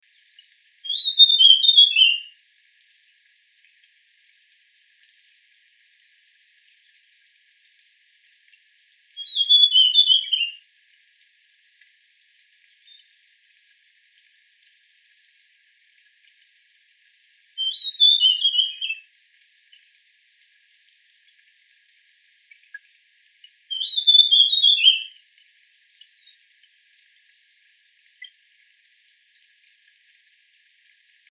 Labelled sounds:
Dusky Fulvetta (Schoeniparus brunneus)
- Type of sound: song
- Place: Nanling NNR, Shaoguan Shi, Guangdong Sheng, China
- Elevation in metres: 950
- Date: 2021-09-19 08:06